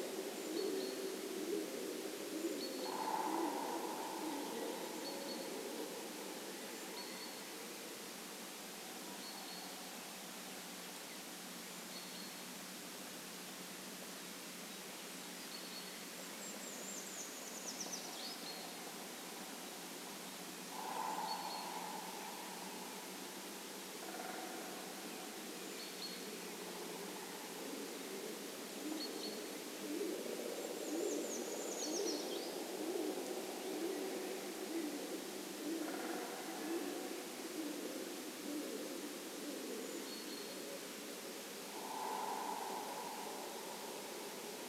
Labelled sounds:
Stock Dove (Columba oenas)